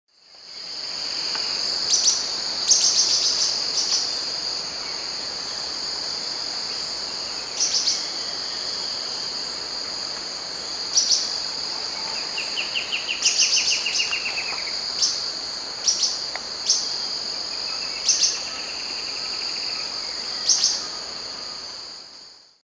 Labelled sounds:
Spot-backed Antbird (Hylophylax naevius)
- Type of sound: call
- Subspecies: theresae
- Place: Orellana: 'Tiputini Biodiversity Station', Ecuador
- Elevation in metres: 235